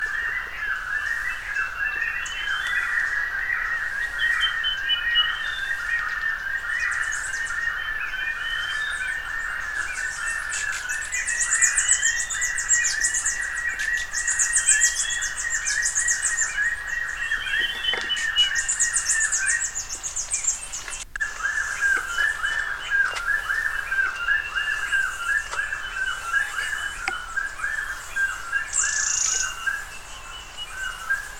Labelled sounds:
Black-fronted Wood Quail (Odontophorus atrifrons)
- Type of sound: song
- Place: Santa Marta Lorenzo road, Magdalena, Colombia
- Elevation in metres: 500
- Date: 1994-01-03 09:00
- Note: ID certainty 100%. (Archiv. tape 24 side B track 1 seq. B)